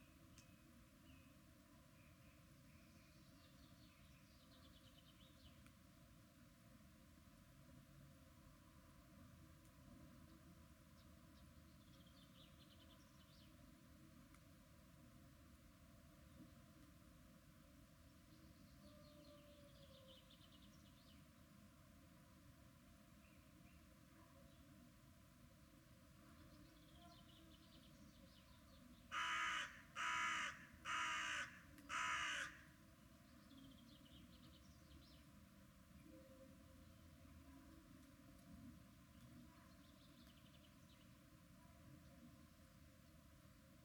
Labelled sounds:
Song Thrush (Turdus philomelos)